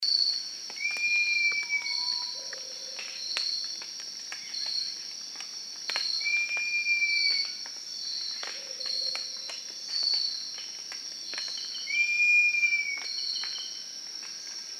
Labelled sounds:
Cinereous Mourner (Laniocera hypopyrra)
- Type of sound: call
- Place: RPPN Estação Veracel, Santa Cruz Cabrália, Bahia, Brazil
- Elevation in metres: 90
- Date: 2015-08-22 07:00